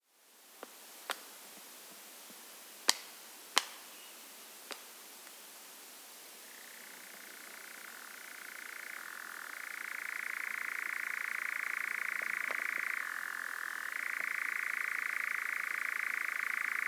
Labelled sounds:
European Nightjar (Caprimulgus europaeus)
- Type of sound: flight call, song, wing clap
- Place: Kannusjärvi, Hamina, Kymenlaakso, Finland
- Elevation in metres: 60
- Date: 2018-06-23 23:40